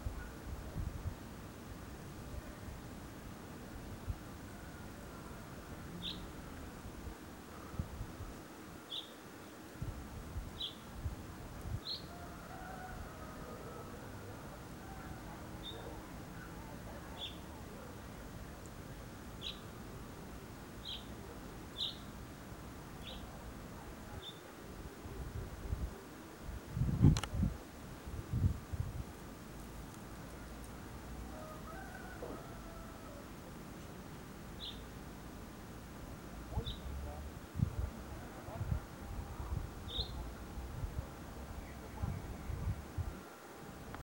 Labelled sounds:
Common Chaffinch (Fringilla coelebs)
- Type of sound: call